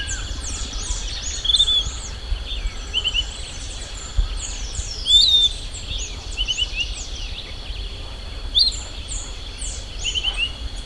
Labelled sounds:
Piratic Flycatcher (Legatus leucophaius)
- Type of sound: song